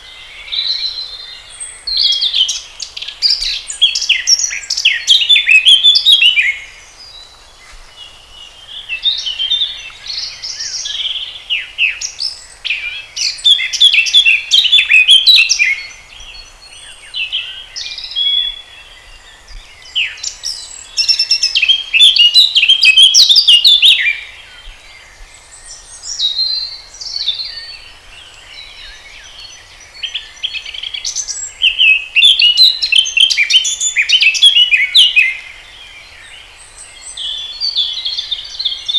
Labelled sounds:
Eurasian Blackcap (Sylvia atricapilla)
- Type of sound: song